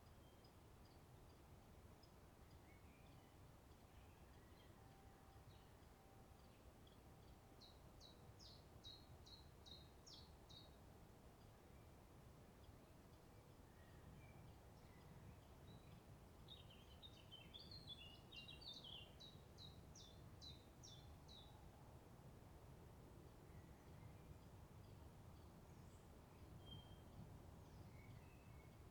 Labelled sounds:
Common Chiffchaff (Phylloscopus collybita)